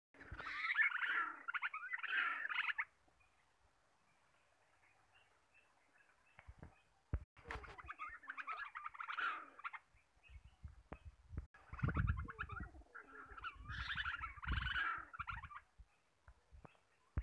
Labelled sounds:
Black Crake (Zapornia flavirostra)
- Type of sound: song
- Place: kwakilusu, oloitoktok, Kenya
- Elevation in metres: 1400
- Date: 2017-11-03 18:00
- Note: response to play back